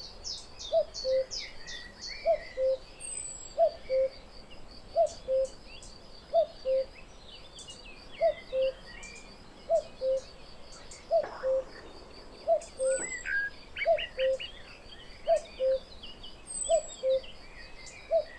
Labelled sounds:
Common Cuckoo (Cuculus canorus)
- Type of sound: song